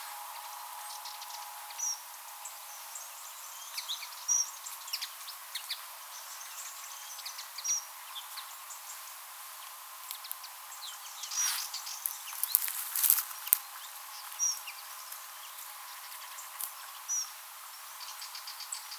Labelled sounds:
Dunnock (Prunella modularis)
- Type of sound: call
- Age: adult
- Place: Ervedal, Avis, Portalegre, Portugal
- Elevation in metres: 200
- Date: 2024-01-22 10:00